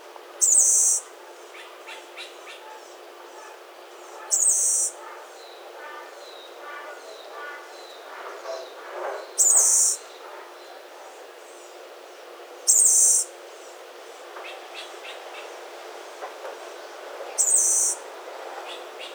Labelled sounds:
Crimson-breasted Finch (Rhodospingus cruentus)
- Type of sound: song
- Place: Ayampe, Manabi, Ecuador
- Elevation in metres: 220
- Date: 2023-01-26 11:00